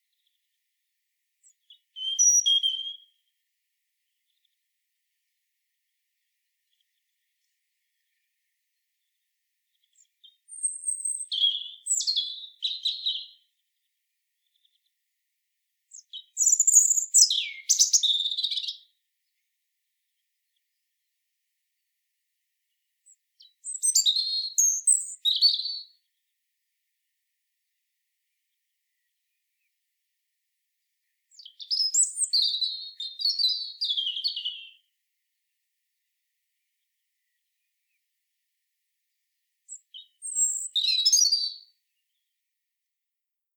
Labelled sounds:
European Robin (Erithacus rubecula)
- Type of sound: song